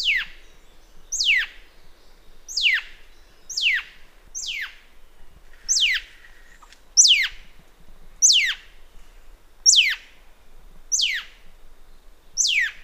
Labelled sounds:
Black Pitohui (Melanorectes nigrescens)
- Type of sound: call?